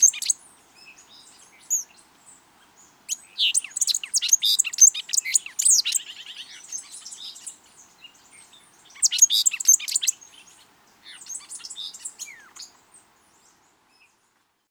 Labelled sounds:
Green-chinned Euphonia (Euphonia chalybea)